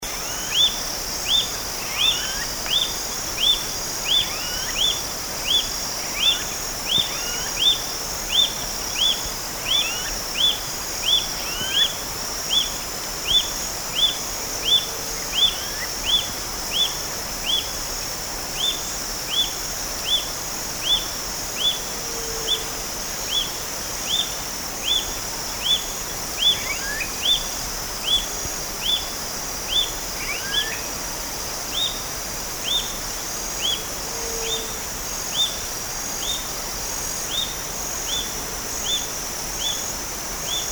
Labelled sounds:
Olivaceous Woodcreeper (Sittasomus griseicapillus)
- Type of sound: call
- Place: Iretama, Paraná, Brazil
- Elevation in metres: 600
- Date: 2011-05-27